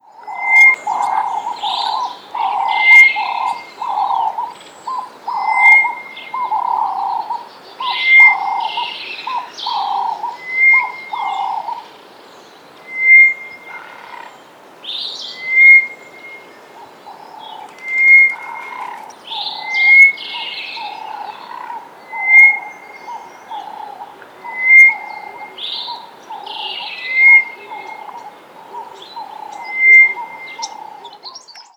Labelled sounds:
Southern Boubou (Laniarius ferrugineus)
- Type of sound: call
- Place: Heidelberg (near Still Bay), South Cape DC, Western Cape, South Africa
- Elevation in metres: 10
- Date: 2018-03-20 07:00
- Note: Bird calling in Suburbia